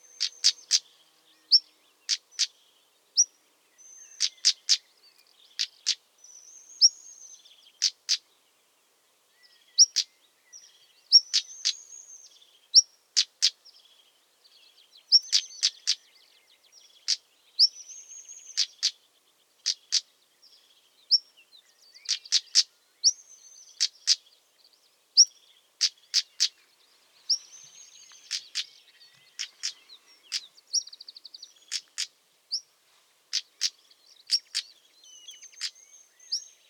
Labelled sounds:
European Stonechat (Saxicola rubicola)
- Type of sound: call